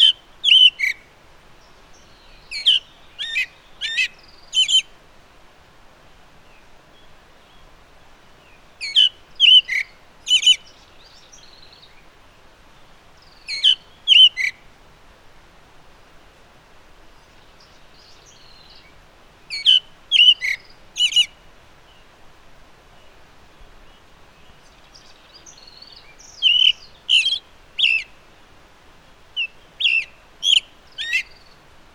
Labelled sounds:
Austral Thrush (Turdus falcklandii)
- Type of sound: song